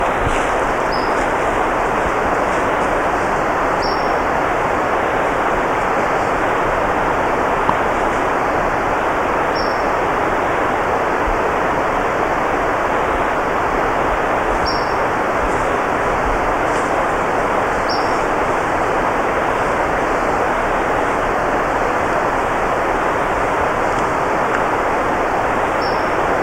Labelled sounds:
Ornate Flycatcher (Myiotriccus ornatus)
- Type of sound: call
- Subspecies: phoenicurus
- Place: Parque Nacional Podocarpus, sector Rio Bombuscaro, Zamora-Chinchipe, Ecuador
- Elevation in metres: 1000
- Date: 1996-11-13